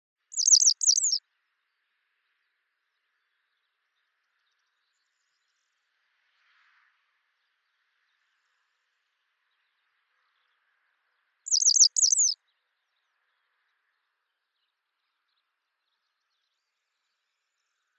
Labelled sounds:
Western Yellow Wagtail (Motacilla flava)
- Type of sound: call
- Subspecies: flava
- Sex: male
- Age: adult
- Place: Gmina Łęczyca (near Łęczyca), łęczycki, województwo łódzkie, Poland
- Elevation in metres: 100
- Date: 2018-07-12 11:00
- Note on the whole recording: Type of call usual for birds on migration